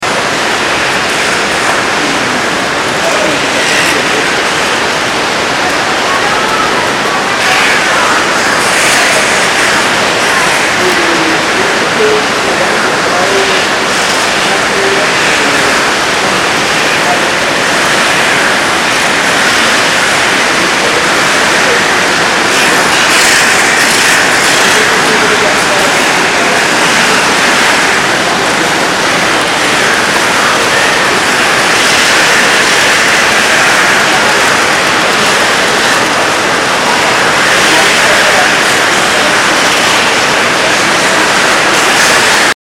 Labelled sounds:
Oilbird (Steatornis caripensis)
- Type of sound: llamada de alarma
- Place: Huila, parque nacional Natural Cueva de los Guacharos, Colombia
- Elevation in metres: 1850
- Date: 2011-06-14 18:30
- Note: PN Cueva de los Guacharos